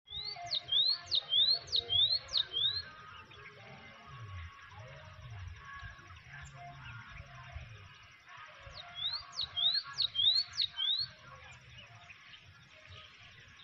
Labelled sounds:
Golden-breasted Bunting (Emberiza flaviventris)
- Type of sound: song
- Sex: male
- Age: adult
- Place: Mandegee farm, oloitoktok, Kenya
- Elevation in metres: 1500
- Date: 2020-11-08 9:18
- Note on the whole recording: an individual on top of a small tree